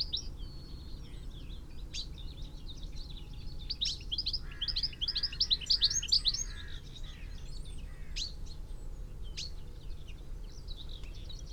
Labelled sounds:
European Goldfinch (Carduelis carduelis)